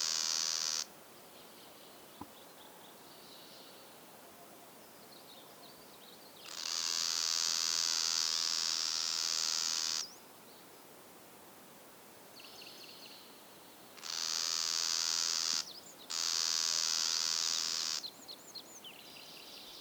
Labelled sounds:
Chinese Bush Warbler (Locustella tacsanowskia)
- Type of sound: song